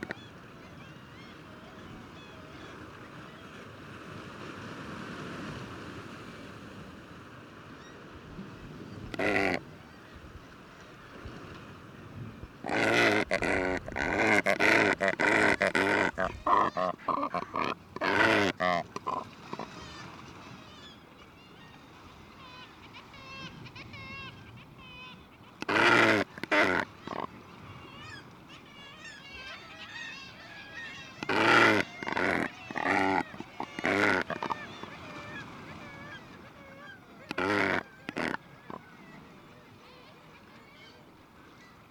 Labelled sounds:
European Shag (Gulosus aristotelis)
- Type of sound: call